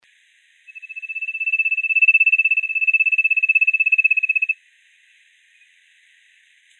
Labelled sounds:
Spotted Nothura (Nothura maculosa)
- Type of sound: song
- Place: Patrocínio, Minas Gerais State, Brazil
- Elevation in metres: 950
- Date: 2012-01-11 11:00